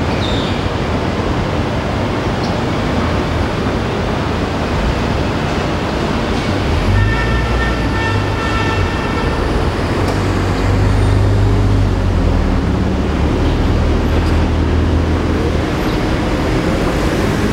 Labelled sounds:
Javan Munia (Lonchura leucogastroides)
- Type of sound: call